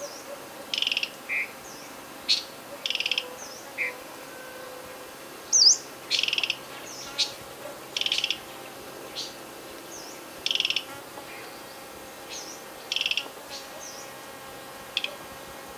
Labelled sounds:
Slaty-backed Flycatcher (Ficedula erithacus)
- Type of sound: call